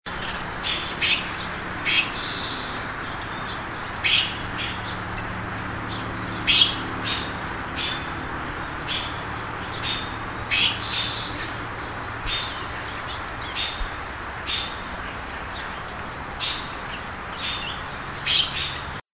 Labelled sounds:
Bewick's Wren (Thryomanes bewickii)
- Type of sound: Recorded on a Marantz PMD661 recorder using a Sennheiser ME66 microphone. playback-used:no